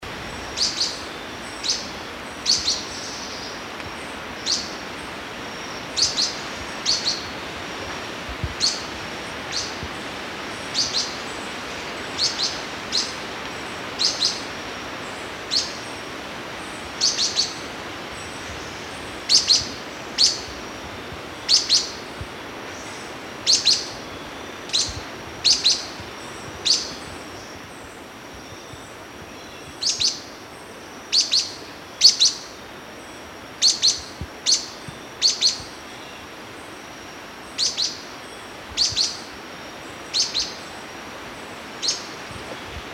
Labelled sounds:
Spot-backed Antbird (Hylophylax naevius)
- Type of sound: call
- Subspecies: theresae
- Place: Napo: Napo Galeras, Ecuador
- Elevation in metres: 1175
- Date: 2005-03-31 09:30